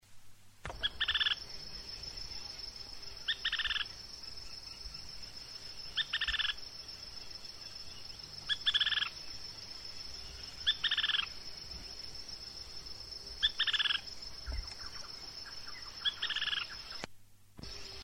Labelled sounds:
Dark-breasted Spinetail (Synallaxis albigularis)
- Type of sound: call, song
- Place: near Affluente, below Abra Patricia, Peru
- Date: 2006-06-05 10:30